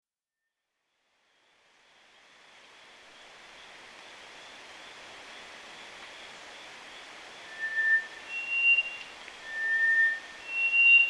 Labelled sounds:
Chestnut-breasted Wren (Cyphorhinus thoracicus)
- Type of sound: song
- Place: Santuario Otun-Quimbaya, Pereira, Tolima, Colombia
- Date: 2011-02-11 09:00